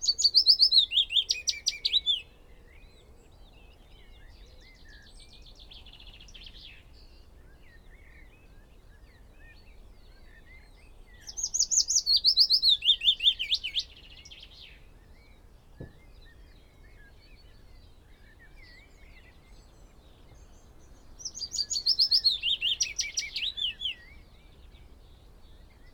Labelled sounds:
Willow Warbler (Phylloscopus trochilus)
- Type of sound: song